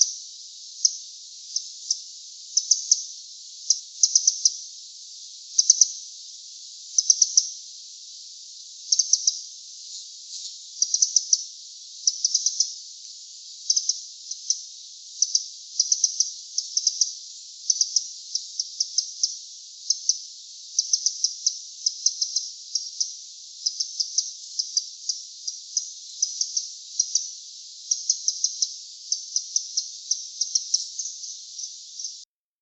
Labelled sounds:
European Robin (Erithacus rubecula)
- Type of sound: alarm call